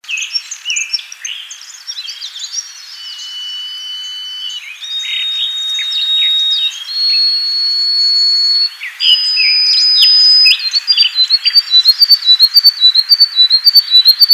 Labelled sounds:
Hume's Bush Warbler (Horornis brunnescens)
- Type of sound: song
- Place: Singhalila NP, Darjeeling, India
- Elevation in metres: 3600
- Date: 2009-05-05